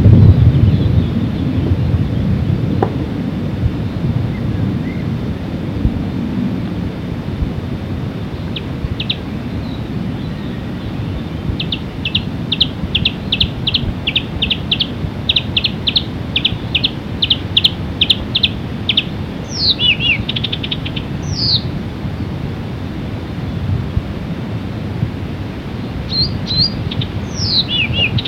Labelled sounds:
Blyth's Reed Warbler (Acrocephalus dumetorum)
- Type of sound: song